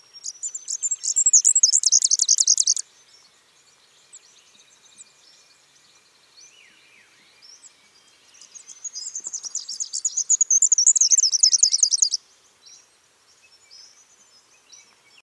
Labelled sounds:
Superb Fairywren (Malurus cyaneus)